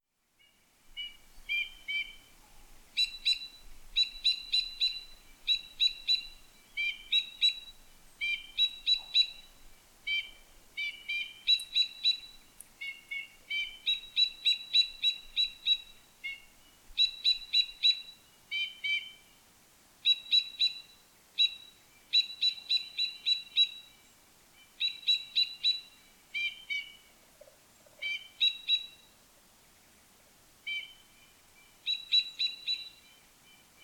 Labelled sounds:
Two-barred Crossbill (Loxia leucoptera)
- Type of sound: call
- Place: Överrödå, Umeå, Västerbottens län, Sweden
- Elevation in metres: 280
- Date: 2020-02-27 07:00